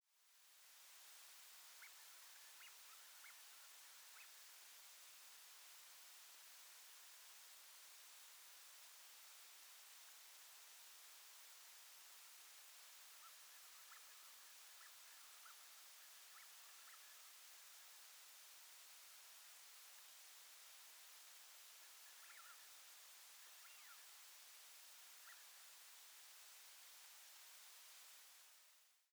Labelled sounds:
Eurasian Wigeon (Mareca penelope)
- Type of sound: nocturnal flight call
- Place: Stepnoy, Sozak, South Kazakhstan Province, Kazakhstan
- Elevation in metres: 260
- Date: 2022-04-05 00:08